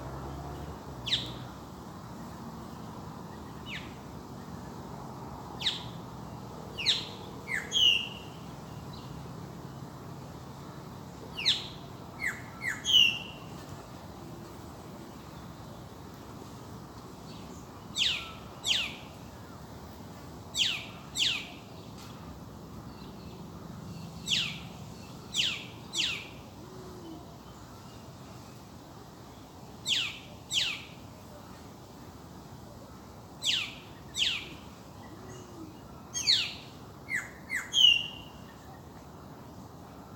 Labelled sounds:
Australasian Figbird (Sphecotheres vieilloti)
- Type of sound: song